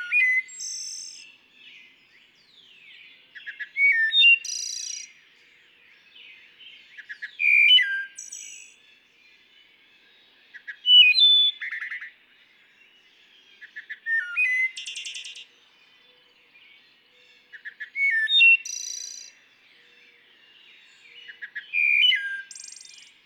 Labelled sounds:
Wood Thrush (Hylocichla mustelina)
- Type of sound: dawn song